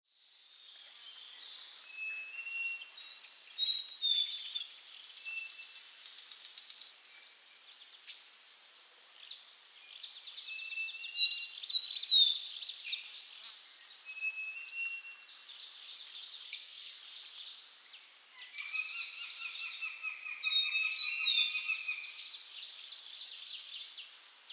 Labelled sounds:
Uganda Woodland Warbler (Phylloscopus budongoensis)
- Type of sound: song
- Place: Budongo Forest, Uganda
- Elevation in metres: 1100
- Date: 2015-03-14 10:32